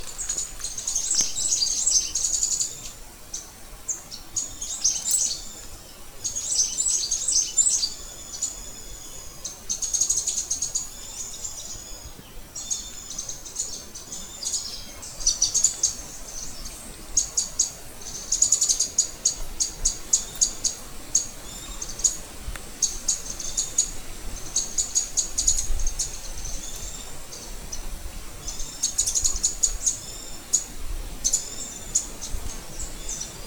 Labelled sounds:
Crimson-backed Sunbird (Leptocoma minima)
- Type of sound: call
- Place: Sairandhri, Silent Valley NP, Palakkad, Kerala, India
- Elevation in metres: 1000
- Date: 2015-12-08 10:19